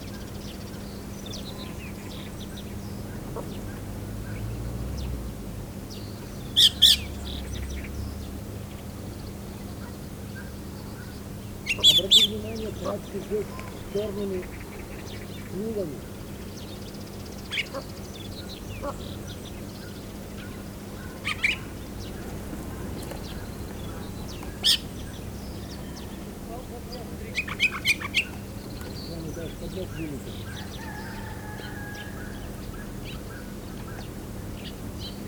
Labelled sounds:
Chestnut-cheeked Starling (Agropsar philippensis)